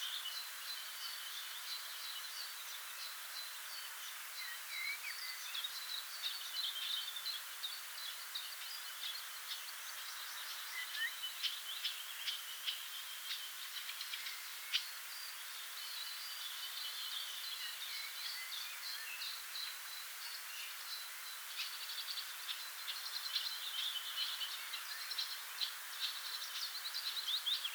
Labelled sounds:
Garden Warbler (Sylvia borin)